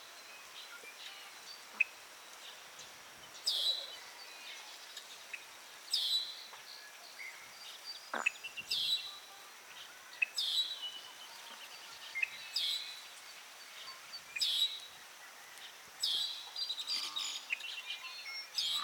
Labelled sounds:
Red-winged Blackbird (Agelaius phoeniceus)
- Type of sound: call